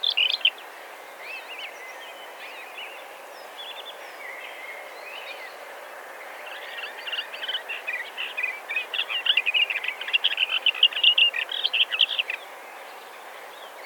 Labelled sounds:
Booted Warbler (Iduna caligata)
- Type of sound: song